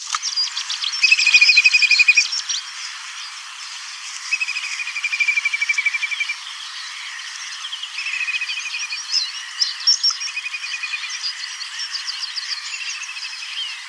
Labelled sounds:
Eurasian Whimbrel (Numenius phaeopus)
- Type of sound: call, flight call
- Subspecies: phaeopus
- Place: Middleton Lakes RSPB, Staffordshire, England, United Kingdom
- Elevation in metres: 60
- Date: 2021-05-18 06:30